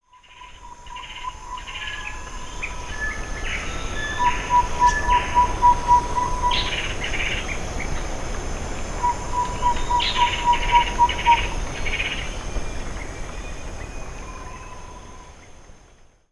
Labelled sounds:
Black-throated Babbler (Stachyris nigricollis)
- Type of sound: song
- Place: Ulu Segama, Sabah, Borneo, Malaysia
- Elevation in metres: 300